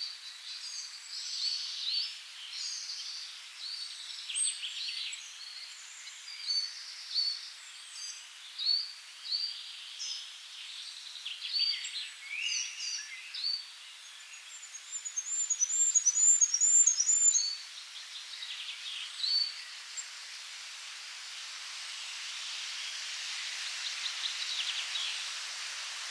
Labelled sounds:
Goldcrest (Regulus regulus)
- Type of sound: song